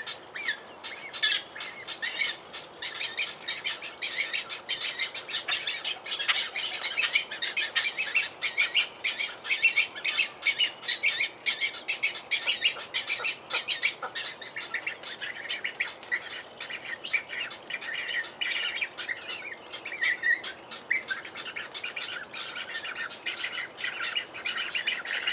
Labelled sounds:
Western Cattle Egret (Bubulcus ibis)
- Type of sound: begging call